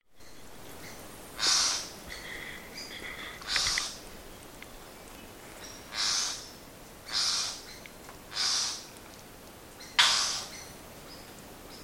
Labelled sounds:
Archbold's Bowerbird (Archboldia papuensis)
- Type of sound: song, mimicries ?
- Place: Near Yabogema, Ibele trail, Papua, Indonesia
- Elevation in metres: 2900
- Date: 2017-10-17 09:00